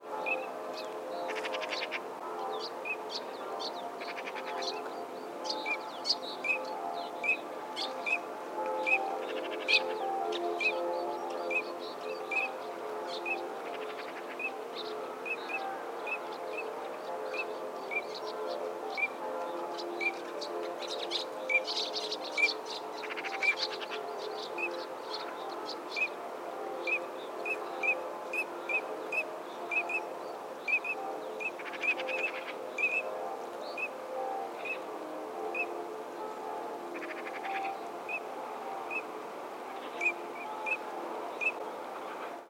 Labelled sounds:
Eurasian Teal (Anas crecca)
- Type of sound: call
- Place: Bad Dürkheim (near Bockenheim an der Weinstraße), Rheinland-Pfalz, Germany
- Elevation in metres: 130
- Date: 2020-03-08 10:30